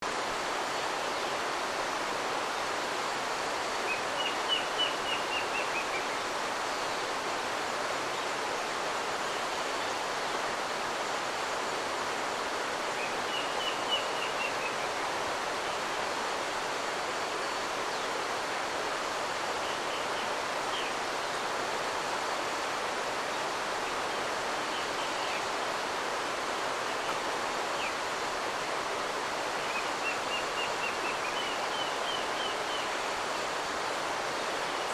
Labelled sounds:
Parker's Antbird (Cercomacroides parkeri)
- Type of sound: song
- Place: El Cairo, Choco, Colombia
- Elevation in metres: 1900
- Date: 2010-02-01 07:30
- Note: the altitude may have been slightly lower